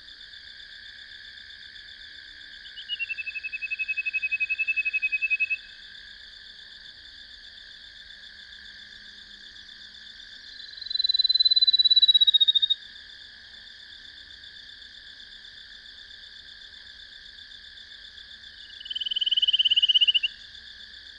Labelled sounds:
Rufous Songlark (Cincloramphus mathewsi)
- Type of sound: song